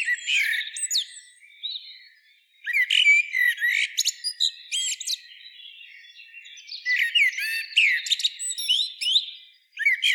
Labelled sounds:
Common Blackbird (Turdus merula)
- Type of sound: song